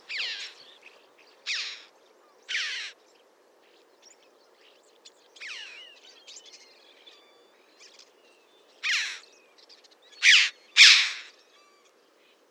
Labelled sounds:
Red-billed Chough (Pyrrhocorax pyrrhocorax)
- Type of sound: flight call
- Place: Ouessant, Finistère, Bretagne, France
- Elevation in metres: 20
- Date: 2020-08-16 09:00